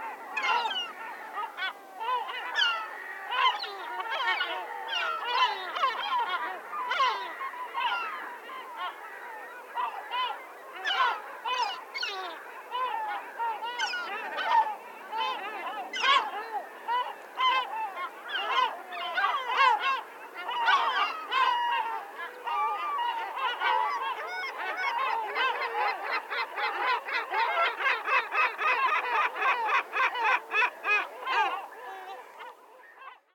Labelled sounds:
Yellow-legged Gull (Larus michahellis)
- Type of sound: flight call